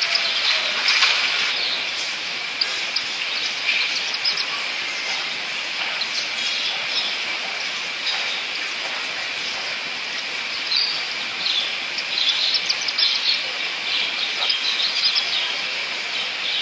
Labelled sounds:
Sick's Swift (Chaetura meridionalis)